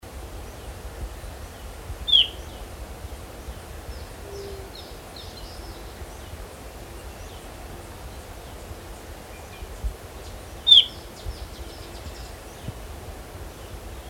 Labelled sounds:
Slaty-crowned Antpitta (Grallaricula nana)
- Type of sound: call
- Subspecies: nana
- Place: Zamora-Chinchipe: above Río Blanco, Ecuador
- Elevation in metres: 2580
- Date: 2006-03-19 06:20